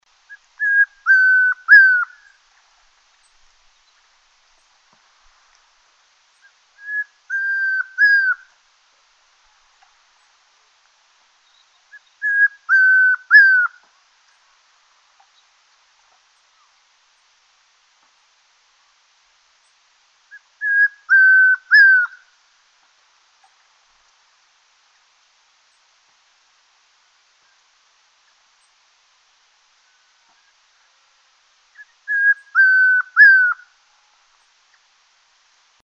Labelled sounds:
Chestnut-crowned Antpitta (Grallaria ruficapilla)
- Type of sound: song
- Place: Porculla Pass, Peru
- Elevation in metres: 1800
- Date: 2011-01-07